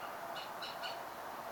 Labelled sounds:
Little Owl (Athene noctua)
- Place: Ussac, Corrèze, Nouvelle-Aquitaine, France
- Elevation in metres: 170
- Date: 2020-11-05 21:00